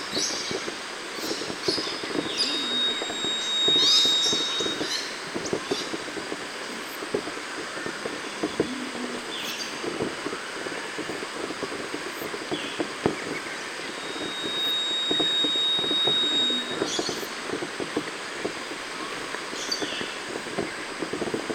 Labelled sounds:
Glossy-mantled Manucode (Manucodia ater)
- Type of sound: song